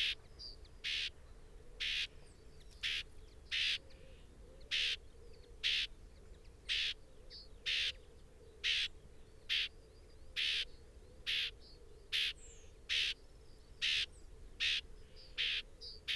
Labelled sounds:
Common Whitethroat (Curruca communis)
- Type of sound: call